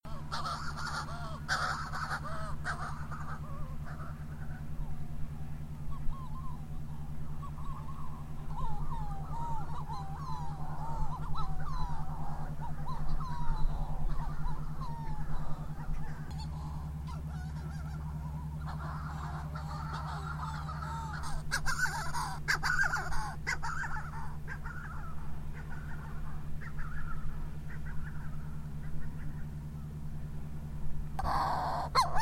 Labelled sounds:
Manx Shearwater (Puffinus puffinus)
- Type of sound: call
- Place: Ards, Northern Ireland, United Kingdom
- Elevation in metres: 10
- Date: 2014-08-01 01:00
- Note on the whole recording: Recordings feature Manx Shearwaters calling from a network of burrows. Apart from what sound like airborne birds within the first 30 seconds, all other voices originate from birds in burrows. I was lying on the ground beside the burrows and I do not know what caused this spectacular 'domino effect' of a burst of calling from several birds. Based on speculation on criteria for how the voices of the sexes can be distinguished (in the text accompanying XC189554) it seems feasible to apportion the following voices as follows: flying male 0:21 (for seven seconds); female 0:31 (for four seconds); male 0:39 (for two seconds); female 0:41 (for five seconds); different female (or possibly male) 0:46 (for four seconds); loud female 0:52 (for six seconds); loudest female 1:01 (for eight seconds); male 1:17 (for five seconds); from 1:23 onwards, possibly only female voices to end of recording. Another recording can be heard at XC189575